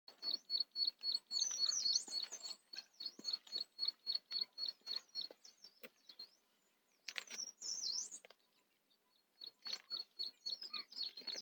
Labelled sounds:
Plain Prinia (Prinia inornata)
- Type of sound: song
- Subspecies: extensicauda
- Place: Shanghai, Shanghai, China
- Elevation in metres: 0
- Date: 2021-04-23 11:02